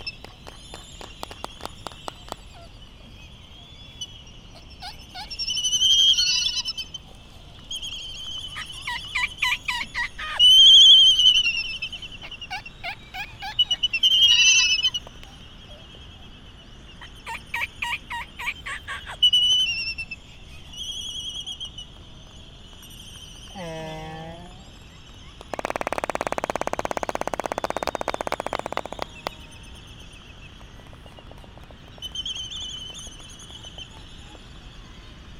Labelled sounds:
Laysan Albatross (Phoebastria immutabilis)